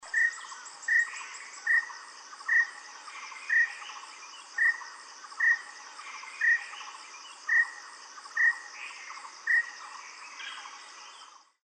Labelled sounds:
Blue-eared Barbet (Psilopogon duvaucelii)